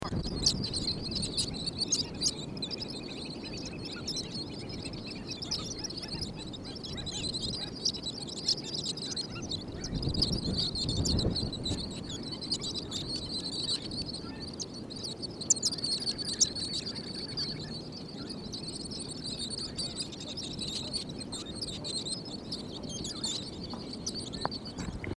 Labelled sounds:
White-rumped Sandpiper (Calidris fuscicollis)
- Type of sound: call
- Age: adult
- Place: Trilha do Talha-Mar, PARNA Lagoa do Peixe, Tavares, Rio Grande do Sul, Brazil
- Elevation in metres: 0
- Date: 2019-11-21 07:00